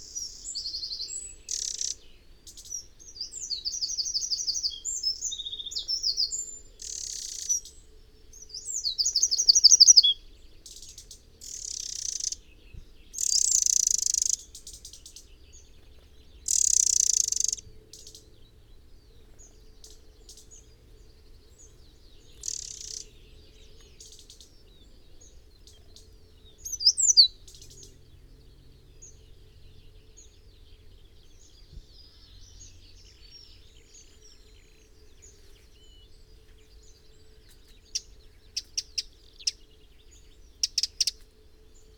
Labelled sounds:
Eurasian Wren (Troglodytes troglodytes)
- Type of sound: call